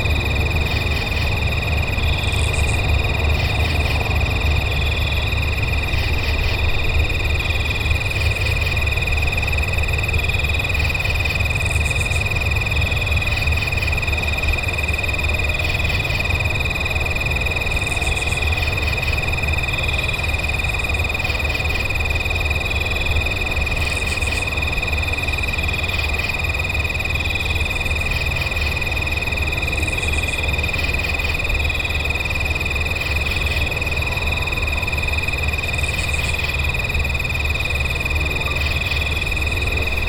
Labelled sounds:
Four-spotted tree cricket (Oecanthus quadripunctatus)
- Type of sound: calling song